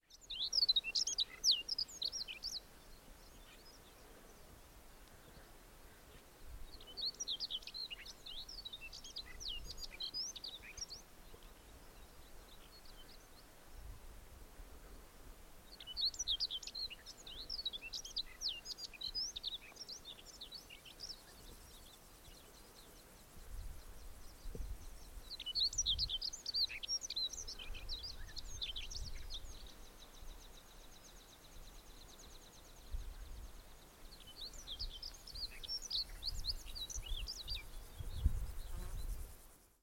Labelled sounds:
Himalayan Rubythroat (Calliope pectoralis)
- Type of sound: song
- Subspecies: ballioni
- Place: Almaty, Karasay District, Almaty Province, Kazakhstan
- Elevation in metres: 2800
- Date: 2017-06-26 12:30
- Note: Male seen singing on steep juniper-covered slope